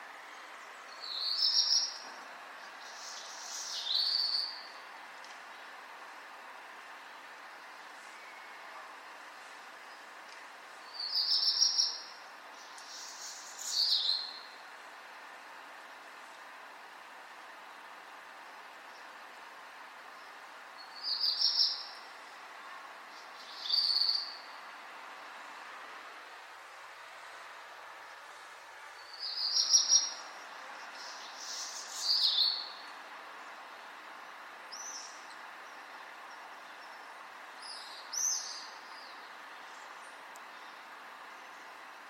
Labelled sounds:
Black Redstart (Phoenicurus ochruros)
- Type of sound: song
- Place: Estuário do Âncora, Caminha, Viana do Castelo, Portugal
- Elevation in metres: 0
- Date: 2022-06-12 08:23